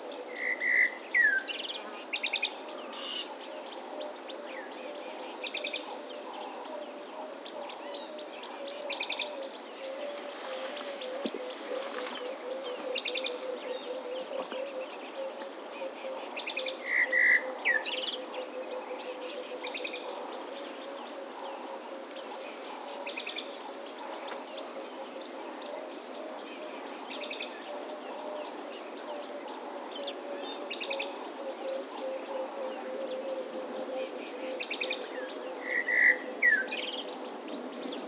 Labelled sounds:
Bare-eyed Thrush (Turdus tephronotus)
- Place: Msasa Ranger Post, Karatu, Arusha Region, Tanzania
- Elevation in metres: 950
- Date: 2023-04-23 08:00